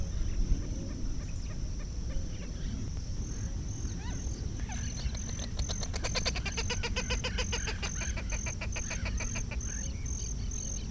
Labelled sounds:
Azure Gallinule (Porphyrio flavirostris)
- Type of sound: song
- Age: adult
- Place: Reserva do Setor Sítio de Recreio Caraíbas-Goiânia, Goiás, Brazil
- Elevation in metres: 750
- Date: 2023-01-31 7:31
- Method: in the hand